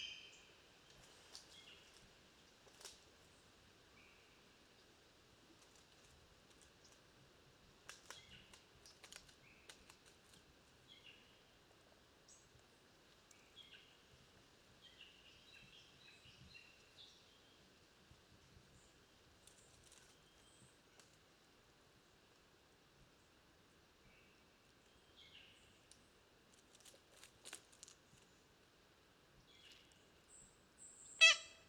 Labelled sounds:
Grey Currawong (Strepera versicolor)
- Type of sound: call